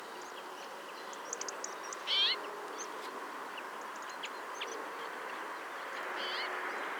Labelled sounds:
Brambling (Fringilla montifringilla)
- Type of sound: flight call
- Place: Gif-sur-Yvette, Essonne, Île-de-France, France
- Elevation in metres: 70
- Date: 2017-10-18 08:00